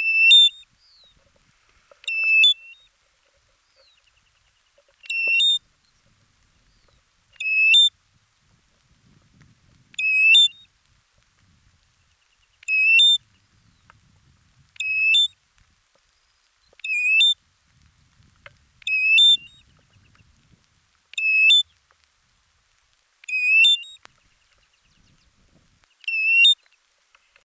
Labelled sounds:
American Golden Plover (Pluvialis dominica)
- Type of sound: call